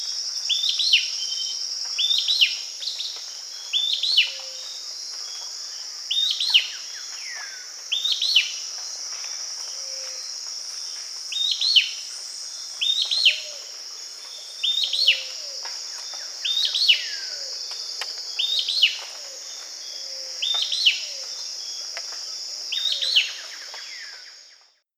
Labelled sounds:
Dot-backed Antbird (Hylophylax punctulatus)
- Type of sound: song
- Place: Sani Lodge, Sucumbíos, Ecuador
- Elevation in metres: 240
- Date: 2019-05-27 06:30